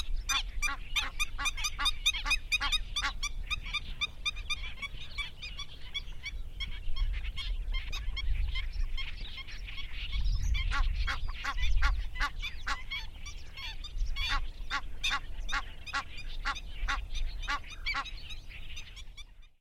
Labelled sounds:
Egyptian Goose (Alopochen aegyptiaca)
- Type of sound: alarm call